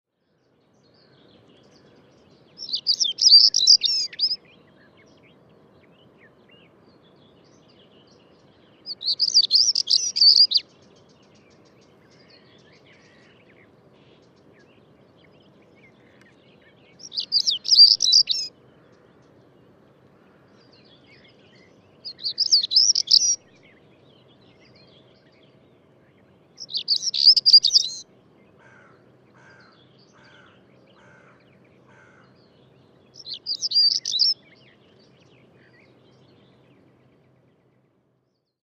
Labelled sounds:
European Stonechat (Saxicola rubicola)
- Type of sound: song
- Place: Kirschgartshausen, Mannheim, Germany
- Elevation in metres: 97
- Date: 2011-05-14 09:20
- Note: Recording equipment: Tascam HD P2, Telinga Pro7 Stereo Dat Mic